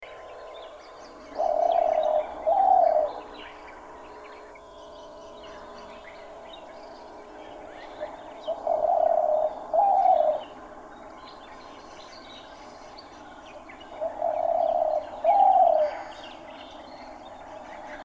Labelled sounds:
Spotted Dove (Spilopelia chinensis)
- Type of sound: call, song
- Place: Pale-Velsao, Goa, India
- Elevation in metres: 10
- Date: 2014-12-28 08:00